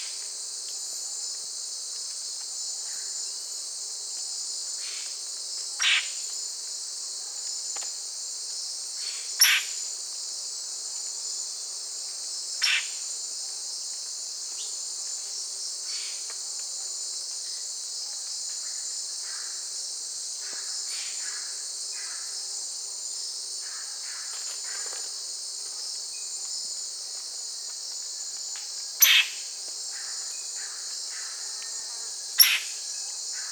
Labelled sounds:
Plain-brown Woodcreeper (Dendrocincla fuliginosa)
- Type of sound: call